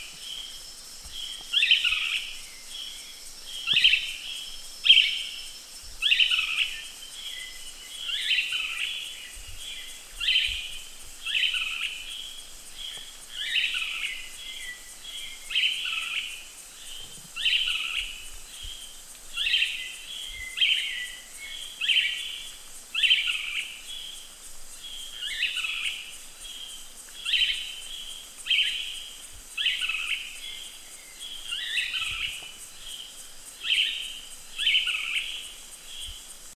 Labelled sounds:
Boat-billed Flycatcher (Megarynchus pitangua)
- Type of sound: song